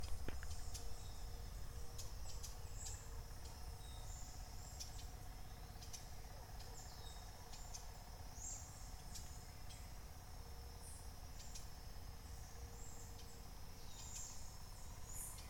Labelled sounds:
Golden-hooded Tanager (Stilpnia larvata)
- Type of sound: call
- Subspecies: centralis
- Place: El Copal Reserve, Costa Rica
- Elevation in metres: 1000
- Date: 2020-03-11 08:00